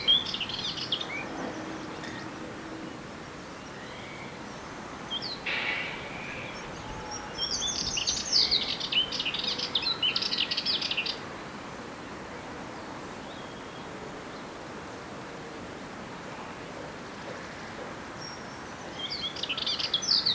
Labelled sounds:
Sardinian Warbler (Curruca melanocephala)
- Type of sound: song